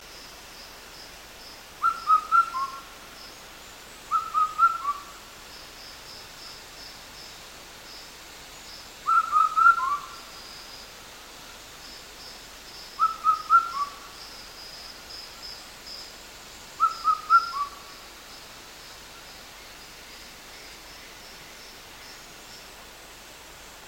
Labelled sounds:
Indian Cuckoo (Cuculus micropterus)
- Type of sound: song
- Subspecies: concretus
- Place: Vu Qang, Ha Tinh Province, Vietnam
- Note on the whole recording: Previously published on AVoCet as AV5022. Certainty: 100%. ID determined by: not specifically indicated; recordist normally sees birds recorded and indicates if any question; distinctive. GPS: Threatened Birds of Asia. Recorded 4-7 Jun 1994